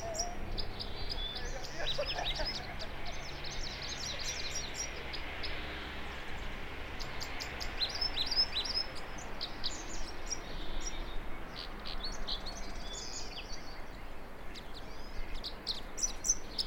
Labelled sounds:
Common Yellowthroat (Geothlypis trichas)
- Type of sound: song